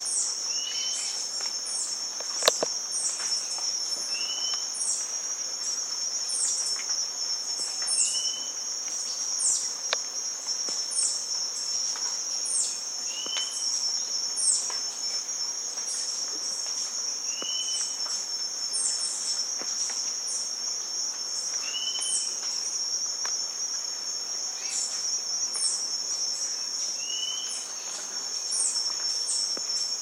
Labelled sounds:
Tawny-faced Gnatwren (Microbates cinereiventris)
- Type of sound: song
- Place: Cocle, Panama
- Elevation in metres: 800
- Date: 2012-08-26 08:30